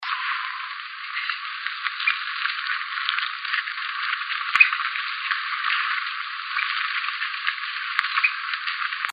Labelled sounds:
Brown-crested Flycatcher (Myiarchus tyrannulus)
- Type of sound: call
- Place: Reserva Ecológica Costanera Sur, Buenos Aires, Argentina
- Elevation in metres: 10
- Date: 2021-07-03 10:30